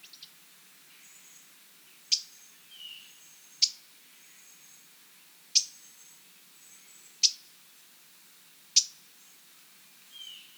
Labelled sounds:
Mourning Warbler (Geothlypis philadelphia)